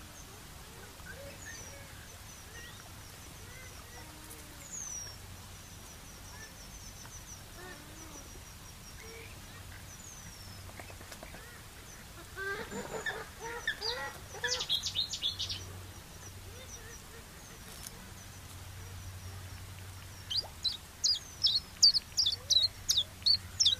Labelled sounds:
Western Swamphen (Porphyrio porphyrio)
- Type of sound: call